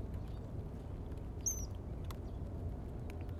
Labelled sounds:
Common Kingfisher (Alcedo atthis)
- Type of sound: call
- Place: Mykolaiv, Mykolaivs'kyi district, Lviv Oblast, Ukraine
- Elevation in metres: 280
- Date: 2023-05-01 11:30